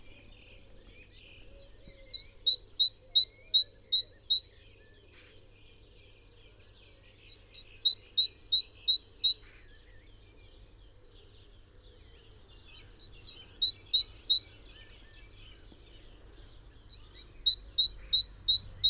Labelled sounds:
Great Tit (Parus major)
- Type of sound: song
- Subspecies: newtoni
- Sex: male
- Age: adult
- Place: Ryedale District, (near Helperthorpe), North Yorkshire, England, United Kingdom
- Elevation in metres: 80
- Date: 2020-04-15 06:44
- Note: Great tit song ... dpa 4060s in parabolic to MIxPre3 ... not filtered ... background noise